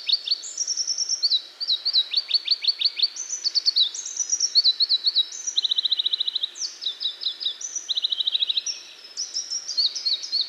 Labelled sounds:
Pallas's Leaf Warbler (Phylloscopus proregulus)